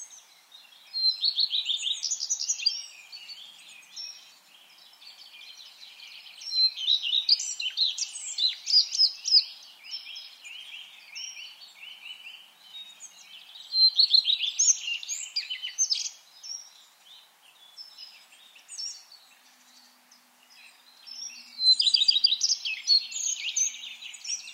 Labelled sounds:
Common Redstart (Phoenicurus phoenicurus)
- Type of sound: song